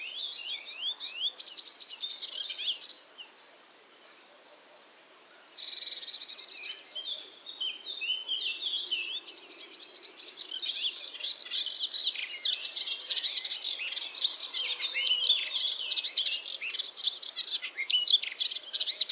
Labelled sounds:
Melodious Warbler (Hippolais polyglotta)
- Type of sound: song